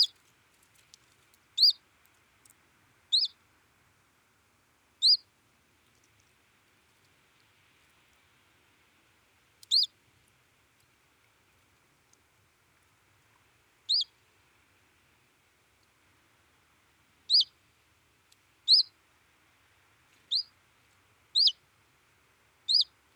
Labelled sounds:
Common Chiffchaff (Phylloscopus collybita)
- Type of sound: call